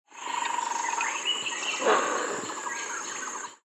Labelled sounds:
Great Hornbill (Buceros bicornis)
- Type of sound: call
- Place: Manas National Park, Assam, India
- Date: 2018-04-09 18:00